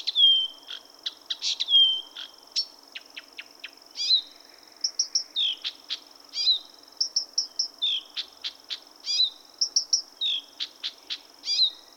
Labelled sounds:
Blyth's Reed Warbler (Acrocephalus dumetorum)